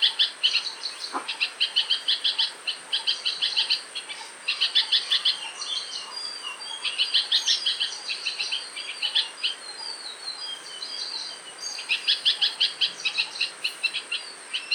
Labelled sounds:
Tawny-bellied Babbler (Dumetia hyperythra)
- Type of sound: call
- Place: Keezhanthoor, Idukki, Kerala, India
- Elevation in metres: 850
- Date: 2022-07-24 17:00